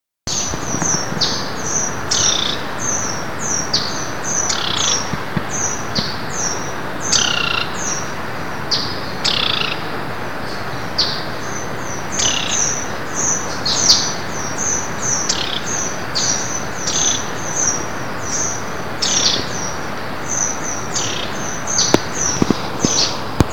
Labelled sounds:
Rufous-capped Spinetail (Synallaxis ruficapilla)
- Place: Maquiné, Rio Grande do Sul, Brazil
- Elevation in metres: 0
- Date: 2020-02-28 06:00